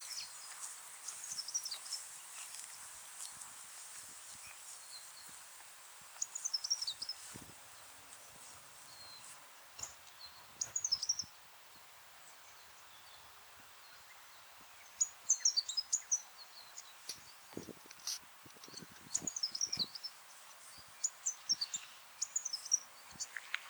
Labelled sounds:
Yellow-rumped Thornbill (Acanthiza chrysorrhoa)
- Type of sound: call, song
- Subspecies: leachi
- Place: Quoiba, Devonport City Council, Tasmania, Australia
- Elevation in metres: 30
- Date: 2017-04-06 11:30